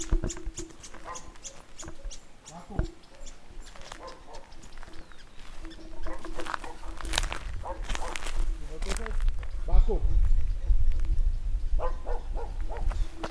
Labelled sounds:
White-throated Tyrannulet (Mecocerculus leucophrys)
- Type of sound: call
- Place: Vereda Frailejonal, La Calera, Cundinamarca, Colombia
- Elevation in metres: 3100
- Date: 2016-12-12 08:00
- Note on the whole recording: Three individuals were seen and heard at andean thicket. They were part of a mixed-flock composed by Margarornis squamiger, Myioborus ornatus and Hemispingus superciliaris. Recording distance was 5 meters